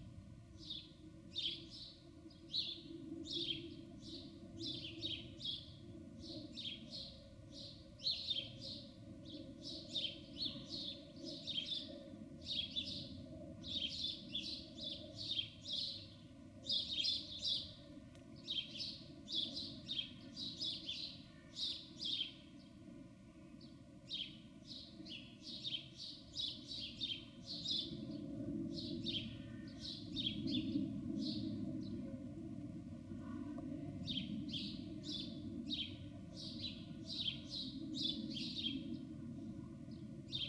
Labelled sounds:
House Sparrow (Passer domesticus)